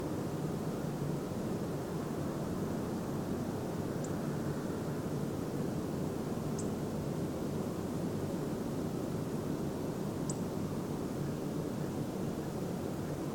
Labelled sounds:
Hawfinch (Coccothraustes coccothraustes)
- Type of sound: nocturnal flight call
- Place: Moeskroen, Henegouwen, Waals Gewest, Belgium
- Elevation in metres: 30
- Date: 2020-06-02 01:34
- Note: passing bird at 01:34